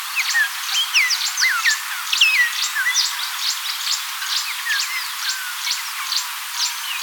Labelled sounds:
Red-winged Starling (Onychognathus morio)
- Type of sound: call
- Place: Morungole Forest Reserve, Kaabong District, Northern Region, Uganda
- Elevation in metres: 2500
- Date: 2016-08-12 07:30
- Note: Flock of about six birds in flight over grassland heading towards a small montane forest patch